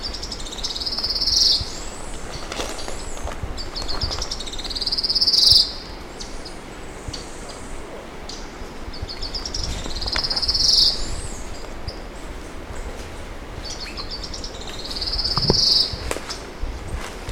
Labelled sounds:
Roraiman Warbler (Myiothlypis roraimae)
- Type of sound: song
- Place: La Escalera - Canaima National Park - Venezuela, Venezuela
- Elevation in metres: 1400
- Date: 2017-01-29 17:00